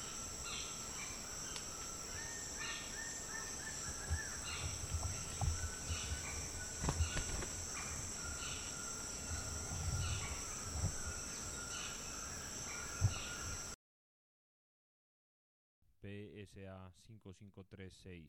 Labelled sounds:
Spangled Cotinga (Cotinga cayana)